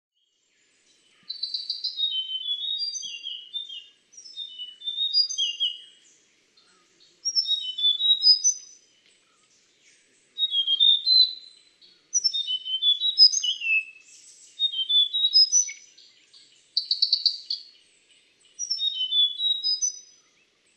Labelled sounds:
Tickell's Blue Flycatcher (Cyornis tickelliae)
- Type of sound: call, song
- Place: Kudawa area, Sri Lanka
- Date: 2016-03-31 9:00